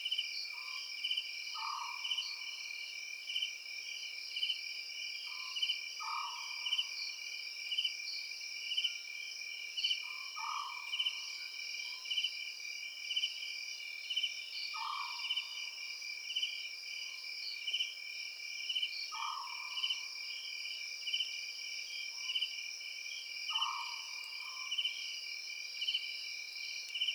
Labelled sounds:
African Scops Owl (Otus senegalensis)
- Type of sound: call